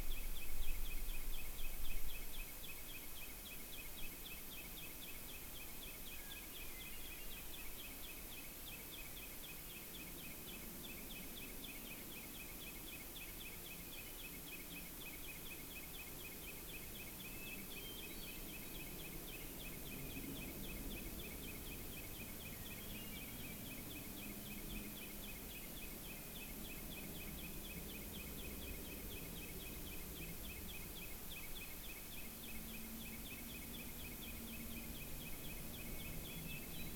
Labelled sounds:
Ruby-crowned Kinglet (Corthylio calendula)